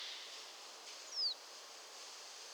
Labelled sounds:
Common Reed Bunting (Emberiza schoeniclus)
- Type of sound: flight call
- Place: Place du Théâtre - Marche Saint-Romain (near Sèvres), Hauts-de-Seine, Île-de-France, France
- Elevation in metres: 50
- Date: 2020-11-07 08:30